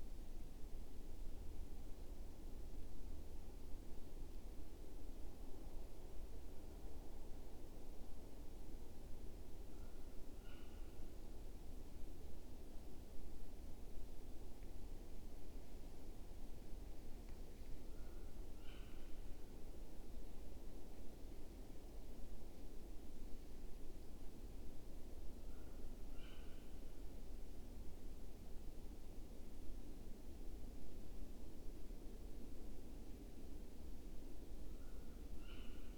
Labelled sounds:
Great Grey Owl (Strix nebulosa)
- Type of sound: song